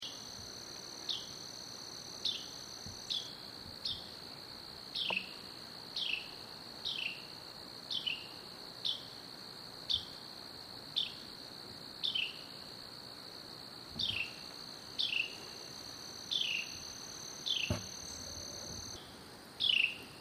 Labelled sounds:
Carolina Wren (Thryothorus ludovicianus)
- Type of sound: call
- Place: Jamestown, Chautauqua County, New York, United States
- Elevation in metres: 460
- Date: 2021-08-15 06:00